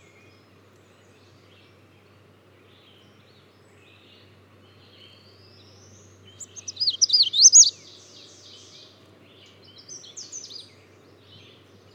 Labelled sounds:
Magnolia Warbler (Setophaga magnolia)
- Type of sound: song